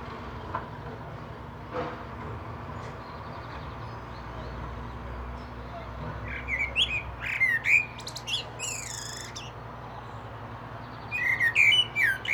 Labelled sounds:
Common Blackbird (Turdus merula)
- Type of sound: song